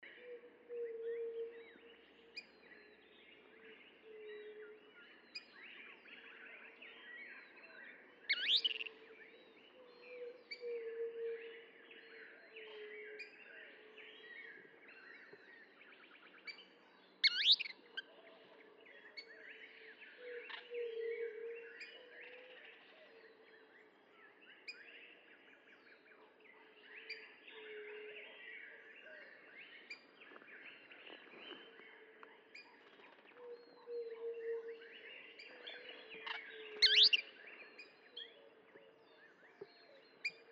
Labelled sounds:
White-tipped Dove (Leptotila verreauxi)
- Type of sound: song
- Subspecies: angelica
- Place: Minas Nuevas, Álamos, Sonora, Mexico
- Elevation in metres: 400
- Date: 2018-07-20 05:22